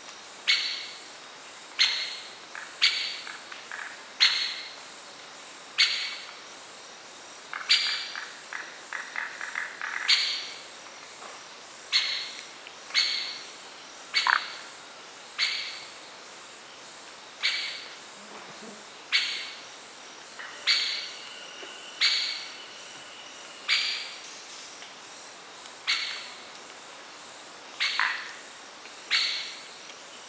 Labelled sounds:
Stripe-breasted Woodpecker (Dendrocopos atratus)
- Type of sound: call